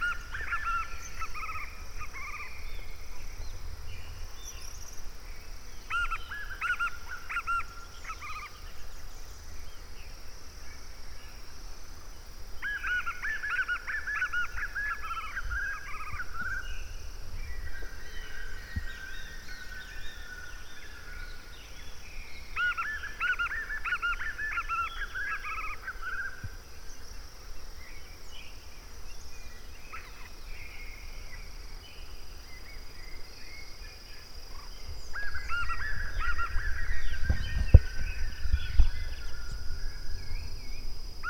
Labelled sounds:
White-eared Puffbird (Nystalus chacuru)
- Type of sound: song